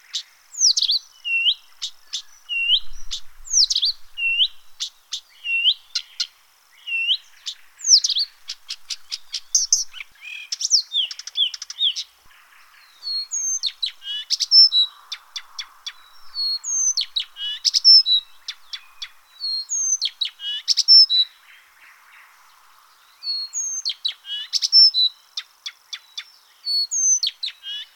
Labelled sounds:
Blyth's Reed Warbler (Acrocephalus dumetorum)